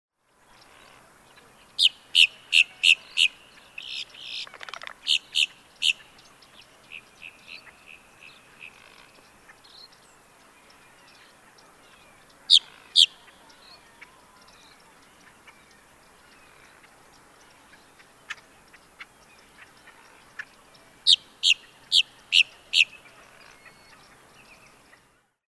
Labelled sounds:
Boat-tailed Grackle (Quiscalus major)
- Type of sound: song
- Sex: male
- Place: Orlando Wetlands, Christmas, Orange County, Florida, United States
- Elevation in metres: 0
- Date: 2018-12-23 07:38